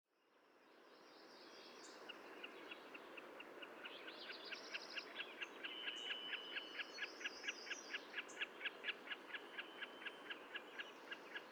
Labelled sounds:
Wilson's Snipe (Gallinago delicata)
- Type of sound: song
- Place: Eagle River Nature Center, Anchorage, Alaska, United States
- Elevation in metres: 150
- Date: 2017-06-19 07:19